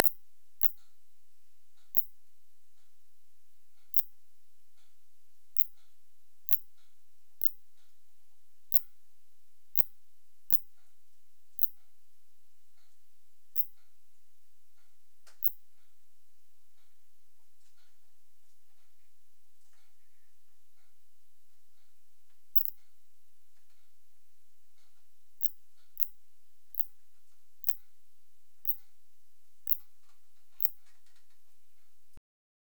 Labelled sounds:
Mediterranean Katydid (Phaneroptera nana)
- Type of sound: ? calling song
- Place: Baden-Württemberg, Heidelberg, 28 vii 2018, coll. Martina Heller, location:, Germany
- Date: 2018-07-31 23:59